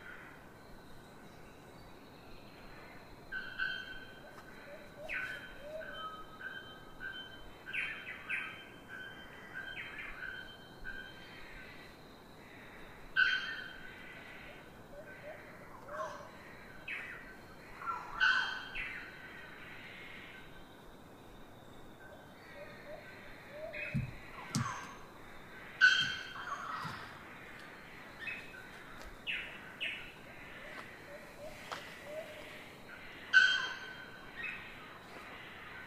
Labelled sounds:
Bare-throated Bellbird (Procnias nudicollis)
- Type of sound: song